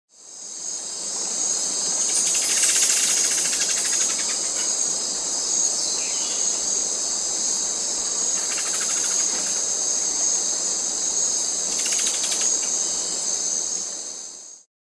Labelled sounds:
Lemon-rumped Tanager (Ramphocelus icteronotus)
- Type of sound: alarm call
- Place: Esmeraldas: Playa de Oro, village and vicinity, Río Santiago, Ecuador
- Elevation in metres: 60
- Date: 1996-06-22